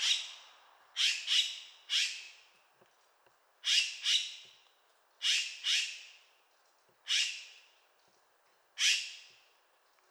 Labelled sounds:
Unicolored Jay (Aphelocoma unicolor)
- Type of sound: alarm call